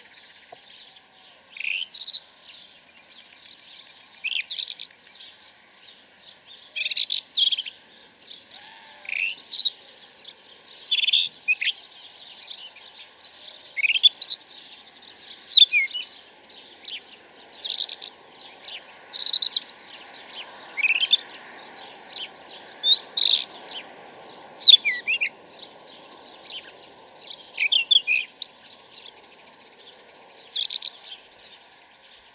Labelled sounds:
Rufous-tailed Scrub Robin (Cercotrichas galactotes)
- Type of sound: song